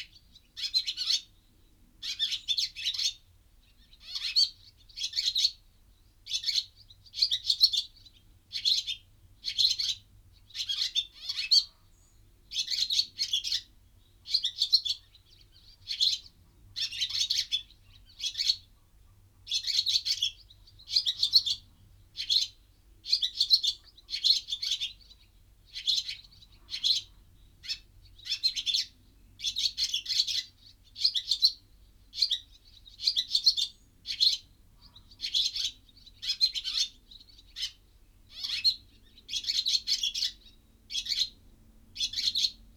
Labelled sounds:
Barn Swallow (Hirundo rustica)
- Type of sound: song